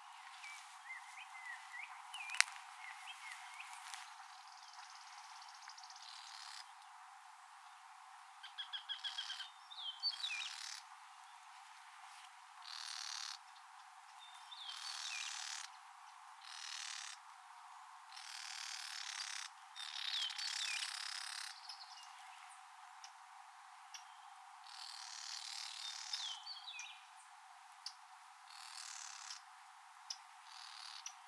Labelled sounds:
Silvery-throated Spinetail (Synallaxis subpudica)
- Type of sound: alarm call, song
- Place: Sopó, Cundinamarca, Colombia
- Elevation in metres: 2600
- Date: 2014-08-29 08:30
- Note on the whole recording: A familiar group foraging and calls into native scrubs. Birds at three meters from mic